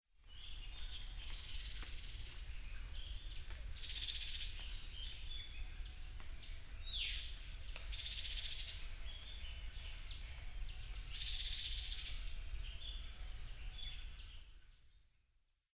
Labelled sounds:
Grey-headed Parrotbill (Psittiparus gularis)
- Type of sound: call
- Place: Hangzhou Botanical Garden, Zhejiang, China
- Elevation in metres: 20
- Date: 2019-06-02 08:46
- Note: Flock foraging in subcanopy